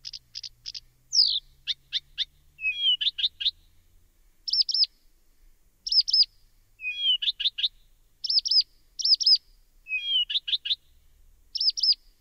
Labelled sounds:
Blyth's Reed Warbler (Acrocephalus dumetorum)
- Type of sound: song